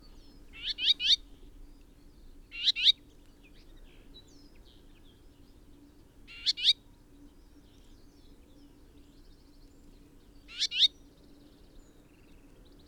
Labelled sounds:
Common Whitethroat (Curruca communis)
- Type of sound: call, song
- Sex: male
- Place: Ryedale District (near Helperthorpe), North Yorkshire, England, United Kingdom
- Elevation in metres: 80
- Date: 2014-05-07 06:23
- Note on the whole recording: Whitethroat call and song ... not filtered ... parabolic